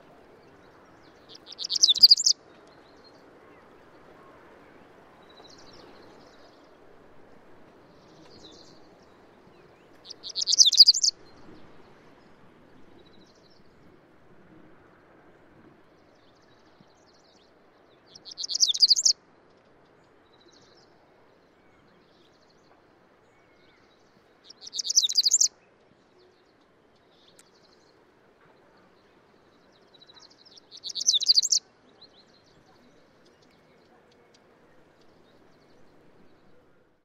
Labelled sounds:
Cinnamon-breasted Bunting (Emberiza tahapisi)
- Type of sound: song
- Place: Dhofar, Tawi Atayr, Oman
- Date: 2009-12-31 14:15
- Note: Several other males singing in the background